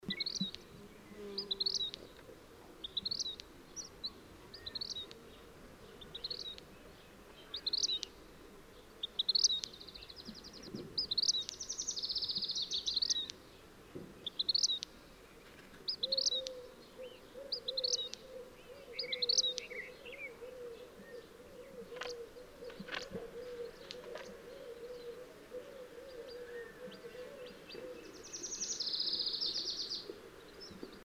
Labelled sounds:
Vermilion Flycatcher (Pyrocephalus obscurus)
- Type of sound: flight song
- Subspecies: flammeus
- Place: Rodeo, Hidalgo County, New Mexico, United States
- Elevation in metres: 1200
- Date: 2015-05-30 08:01
- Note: fragment of a flight song with snaps given very high, mostly not audible to me; the bird then came down steeply with three audible bursts of wingbeats after 0:21.5 to 0:24.5 with one snap included, something I haven't noticed before